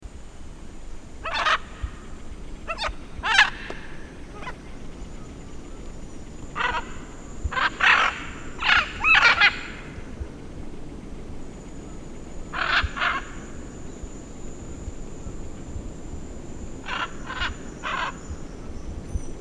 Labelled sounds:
Blue-and-yellow Macaw (Ara ararauna)
- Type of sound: flight call
- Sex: female, male
- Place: Machadinho d'Oeste, Rondônia, Brazil
- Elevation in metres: 110
- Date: 2014-02-09 06:30